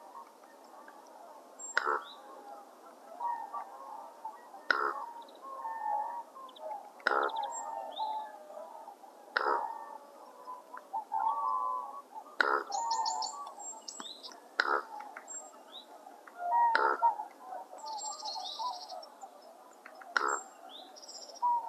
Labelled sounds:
Northern Raven (Corvus corax)
- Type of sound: call